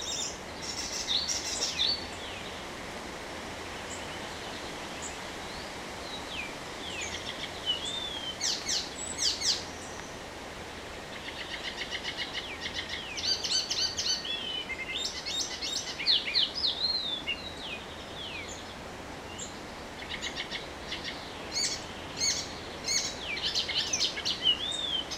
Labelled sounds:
Icterine Warbler (Hippolais icterina)